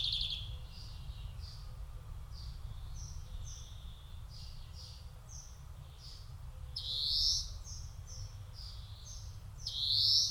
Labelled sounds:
European Greenfinch (Chloris chloris)
- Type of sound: song